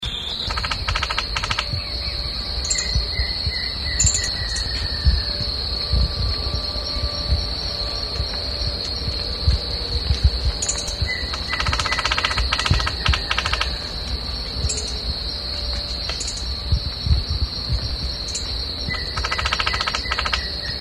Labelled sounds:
White-wedged Piculet (Picumnus albosquamatus)
- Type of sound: call, drumming
- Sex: female, male
- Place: Córrego Bebedouro, Patrocínio, Minas Gerais state, Brazil
- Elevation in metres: 1000
- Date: 2007-05-07 08:00